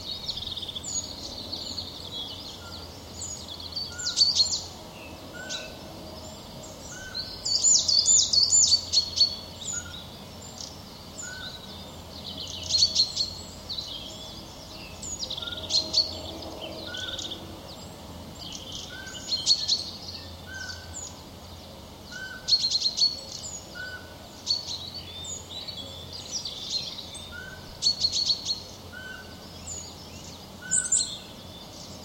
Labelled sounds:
Eurasian Pygmy Owl (Glaucidium passerinum)
- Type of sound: song